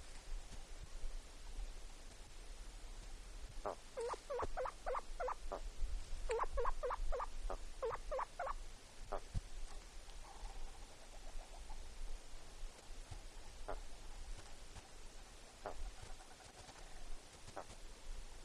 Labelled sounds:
Willow Ptarmigan (Lagopus lagopus)
- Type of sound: call